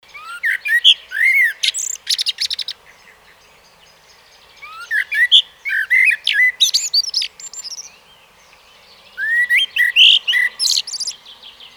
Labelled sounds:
Common Blackbird (Turdus merula)
- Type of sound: song
- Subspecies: merula
- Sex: male
- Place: Jabłonna (near Gmina Jabłonna), Legionowo County, Masovian Voivodeship, Poland
- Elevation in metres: 80
- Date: 2013-04-16 18:50